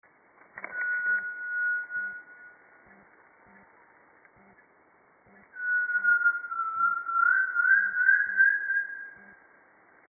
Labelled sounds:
Variegated Tinamou (Crypturellus variegatus)
- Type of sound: song
- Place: Ome Ecological Station, Purite River, Amazonas dep. 70 Km N of Leticia, Colombia
- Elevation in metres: 110
- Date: 2009-06-25 05:45